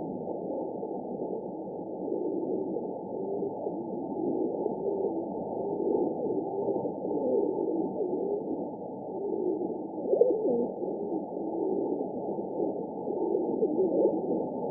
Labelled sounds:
Rock Dove (Columba livia)
- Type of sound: call